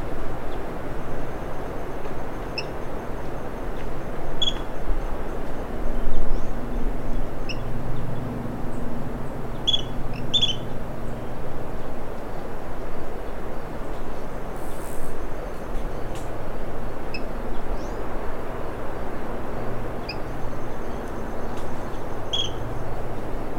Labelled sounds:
Hangnest Tody-Tyrant (Hemitriccus nidipendulus)
- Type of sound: song